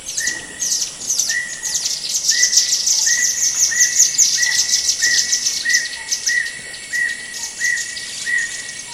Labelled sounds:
Velvet-fronted Nuthatch (Sitta frontalis)
- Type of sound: call
- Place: Rainforest Discovery Center, Canopy Tower, Sepilok, Sandakan, Sabah, Malaysia
- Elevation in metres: 30
- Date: 2013-08-18 15:30
- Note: Six birds foraging in a tree next to the tower